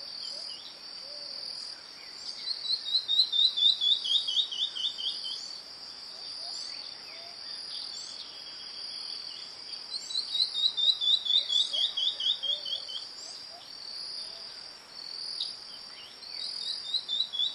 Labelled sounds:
Dusky Leaftosser (Sclerurus obscurior)